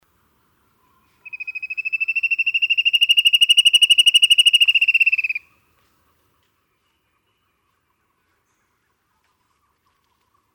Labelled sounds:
Spot-backed Antshrike (Hypoedaleus guttatus)
- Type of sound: song
- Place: Serra da Cantareira, Guarulhos, Sao Paulo state, Brazil
- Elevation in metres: 950
- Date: 2003-08-14 08:36